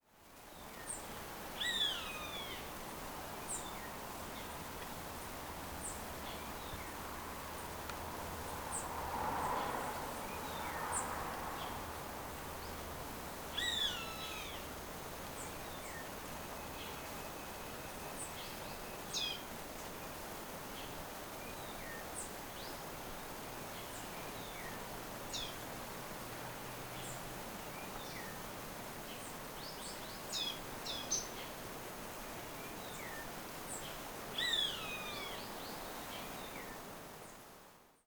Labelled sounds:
Roadside Hawk (Rupornis magnirostris)
- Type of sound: song
- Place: Reserva Natural río Ñambí, Vereda el Barro, Altaquer, Barbacoas, Nariño., Colombia
- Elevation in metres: 1100
- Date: 2014-02-01 10:43